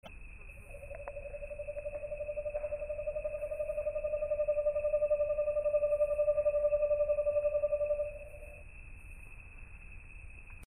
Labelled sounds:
Tawny-bellied Screech Owl (Megascops watsonii)
- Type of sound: call
- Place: Manaus, Amazonas, Brazil
- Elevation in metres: 130
- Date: 2012-11-14 22:00